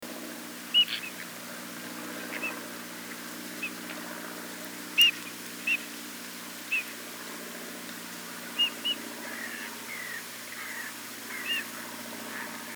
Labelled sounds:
Mallard (Anas platyrhynchos)
- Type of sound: song
- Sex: male
- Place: Gmina Konstancin-Jeziorna (near Gassy), Piaseczno County, Masovian Voivodeship, Poland
- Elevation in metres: 80
- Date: 2013-10-19 14:17
- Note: Starting to displaying males on the autumn